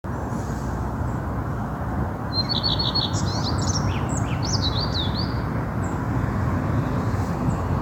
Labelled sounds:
Common Redstart (Phoenicurus phoenicurus)
- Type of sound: song
- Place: Kaukas, Lappeenranta, Etelä-Karjala, Finland
- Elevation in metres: 20
- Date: 2023-05-08 8:00